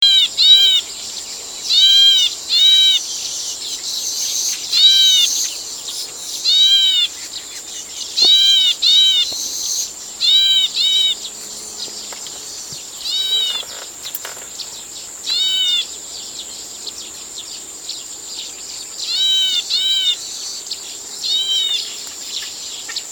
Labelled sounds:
Yellow-bellied Prinia (Prinia flaviventris)
- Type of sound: call
- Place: eBird hotspot Lat Krabang paddies, Bangkok, Thailand
- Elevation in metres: 0
- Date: 2024-02-20 08:30